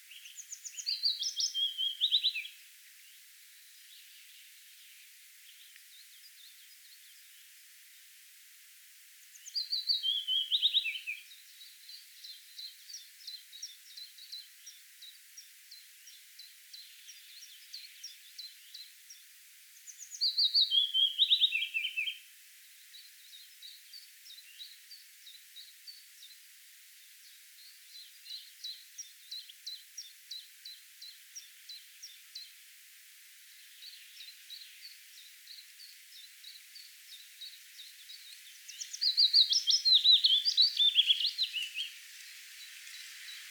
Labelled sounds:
Willow Warbler (Phylloscopus trochilus)
- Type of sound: song
- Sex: male
- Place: Region Hannover (Deister near Hohenbostel), Niedersachsen, Germany
- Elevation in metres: 180
- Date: 2021-04-23 16:03
- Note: 00:00.1, 00:09.1, 00:19.6, 00:38.5